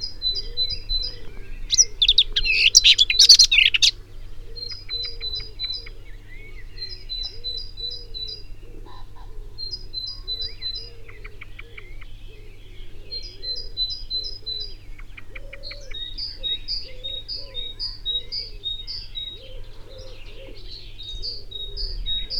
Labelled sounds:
Common Whitethroat (Curruca communis)
- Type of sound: song